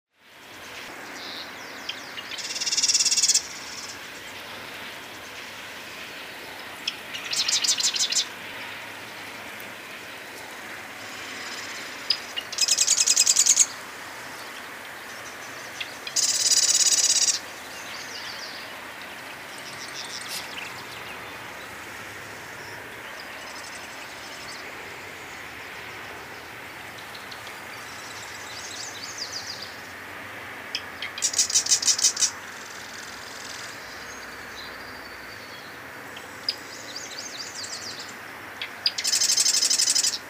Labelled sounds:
Marsh Wren (Cistothorus palustris)
- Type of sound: song
- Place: Dairymart Ponds, San Diego County, California, United States
- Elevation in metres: 10
- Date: 2015-04-06 10:44
- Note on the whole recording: not seen in bullrush and cattails